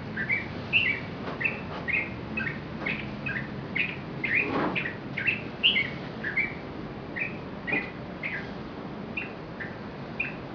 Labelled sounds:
Yellow-vented Bulbul (Pycnonotus goiavier)
- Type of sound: song